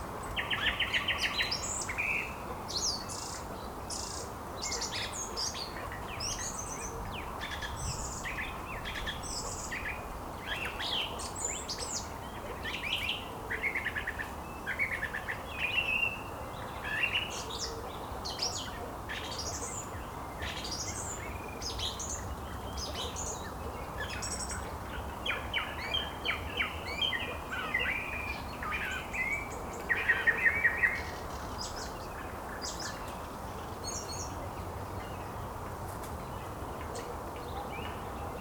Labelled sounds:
Song Thrush (Turdus philomelos)
- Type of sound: song